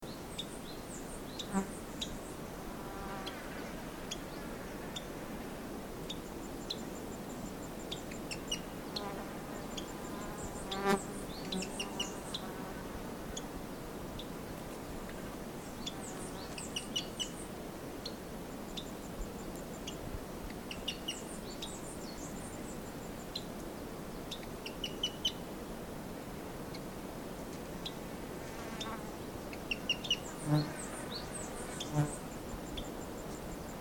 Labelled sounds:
Pearly-vented Tody-Tyrant (Hemitriccus margaritaceiventer)
- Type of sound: call
- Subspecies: chiribiquetensis
- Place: Ciudad de Piedra, Colombia
- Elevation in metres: 300
- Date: 2019-08-18 11:16